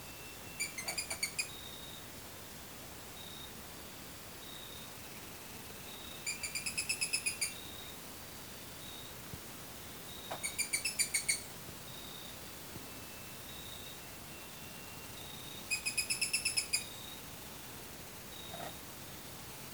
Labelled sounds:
Brown-breasted Bamboo Tyrant (Hemitriccus obsoletus)
- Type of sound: song
- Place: Serra da Bocaina, São José do Barreiro, São Paulo, Brazil
- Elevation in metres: 1400
- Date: 2021-07-18 15:47